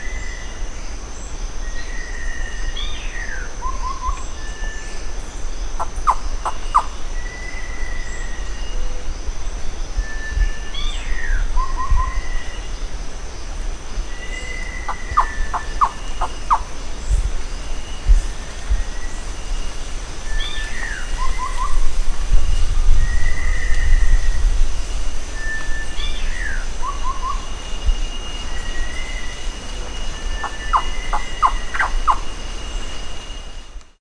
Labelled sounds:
Manu Antbird (Cercomacra manu)
- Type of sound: song